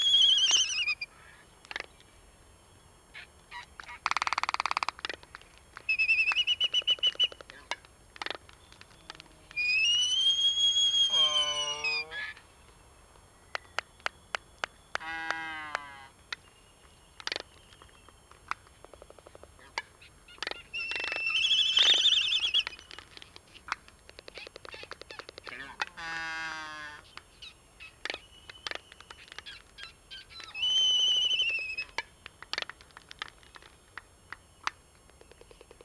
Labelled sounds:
Laysan Albatross (Phoebastria immutabilis)
- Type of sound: call